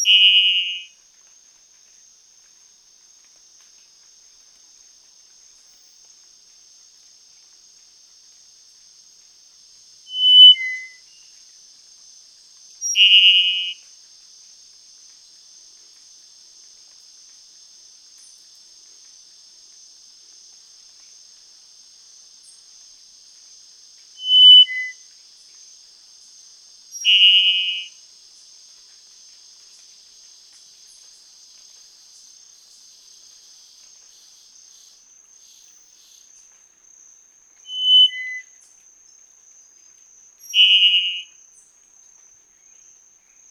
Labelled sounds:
Varied Solitaire (Myadestes coloratus)
- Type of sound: song